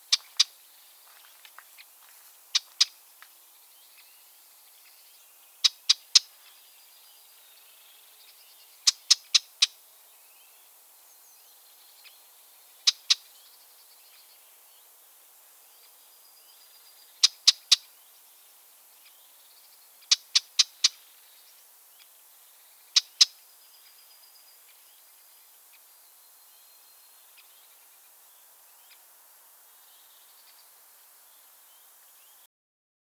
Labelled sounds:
Red-backed Shrike (Lanius collurio)